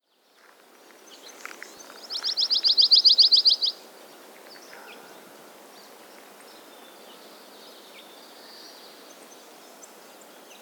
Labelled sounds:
Dark-eyed Junco (Junco hyemalis)
- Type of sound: song
- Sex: male
- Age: adult
- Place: Morro Coast Audubon Society Sweet Springs Nature Preserve (near Baywood-Los Osos), San Luis Obispo County, California, United States
- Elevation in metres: 0
- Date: 2022-04-20 18:32
- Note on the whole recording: I noted an interesting vocal behavior: at 3:17.5 , and less obvious at 2:08.0 the volume increase, as the songs progress, was “by choice” as he was facing me the whole time and did not change its position. There are 2 different DEJUs in the background, and these two have very similar songs: 4:56.0 , one close, one distant. Recorded along trail from the main entrance. (iXY Röde cardioid stereo mic, iphone 5s, Voice Record Pro app)